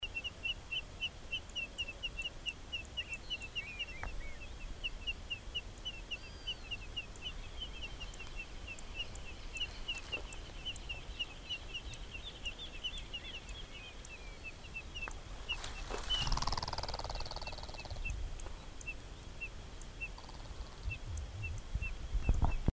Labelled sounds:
Spotted Nothura (Nothura maculosa)
- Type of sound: call, flight call
- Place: Campo Avalos, Rio Mirinay-cerca Casco Cambai, Monte Caseros, Corrientes, Argentina
- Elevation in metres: 80
- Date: 2010-08-19